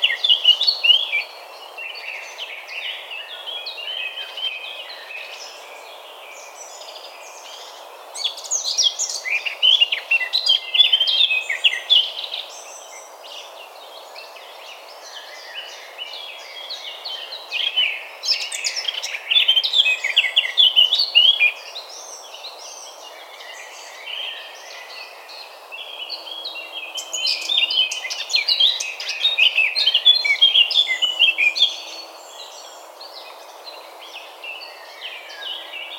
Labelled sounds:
Eurasian Blackcap (Sylvia atricapilla)
- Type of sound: song